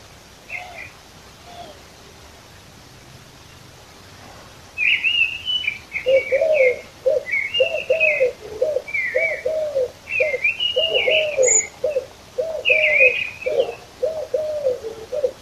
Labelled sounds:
Eurasian Collared Dove (Streptopelia decaocto)